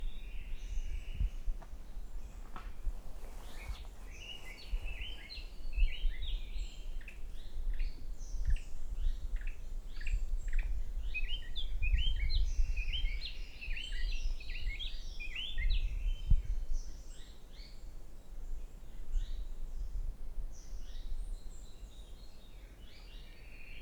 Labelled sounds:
Grey-breasted Wood Wren (Henicorhina leucophrys)
- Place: Villamaría, Caldas, Colombia
- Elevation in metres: 2400
- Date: 2021-01-15 06:00